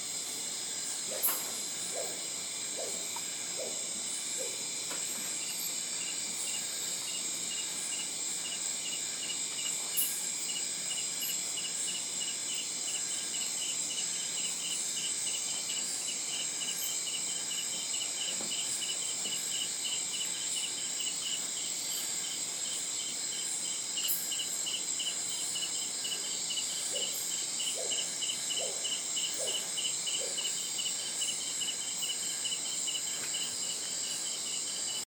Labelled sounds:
Mottled Owl (Strix virgata)
- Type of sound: song